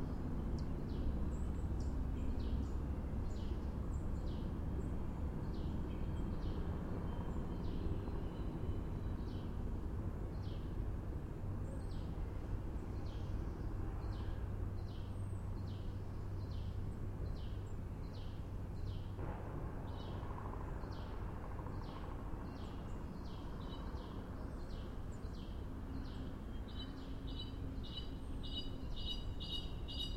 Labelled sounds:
Brown-backed Solitaire (Myadestes occidentalis)
- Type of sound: song